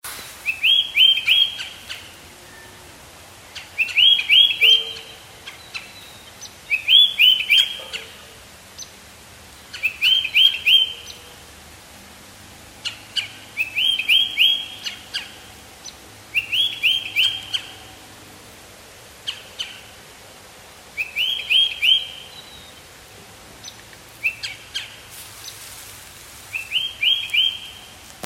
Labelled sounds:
Tufted Titmouse (Baeolophus bicolor)
- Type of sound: song
- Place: Tama (near Burlington), Des Moines, Iowa, United States
- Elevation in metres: 220
- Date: 2019-01-05 11:00
- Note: About 30ft away